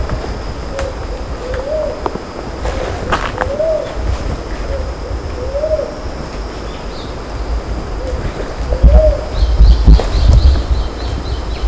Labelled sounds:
Philippine Cuckoo-Dove (Macropygia tenuirostris)
- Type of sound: call